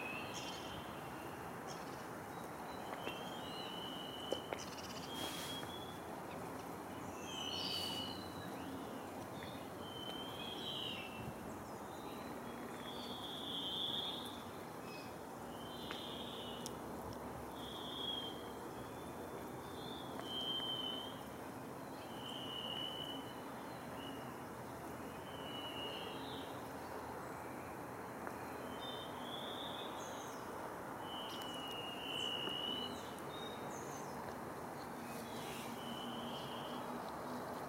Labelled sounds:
Varied Thrush (Ixoreus naevius)